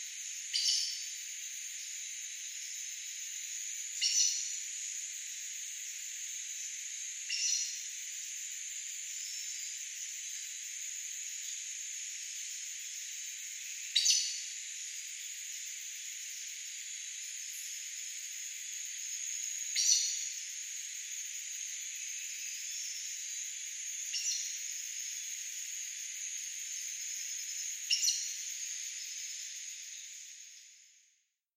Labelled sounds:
Pale-mandibled Aracari (Pteroglossus erythropygius)
- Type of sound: call
- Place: Reserva Mangaloma, Pichincha, Ecuador
- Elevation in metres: 850
- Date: 2015-04-01 17:00